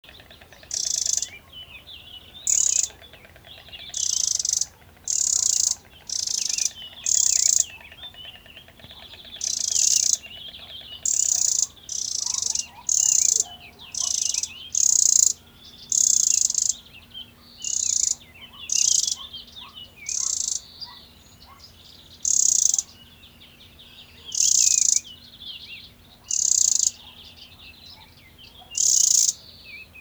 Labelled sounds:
Eurasian Wren (Troglodytes troglodytes)
- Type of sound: alarm call
- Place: Monte Redondo, Leiria, Leiria, Portugal
- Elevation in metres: 0
- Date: 2018-07-28 06:00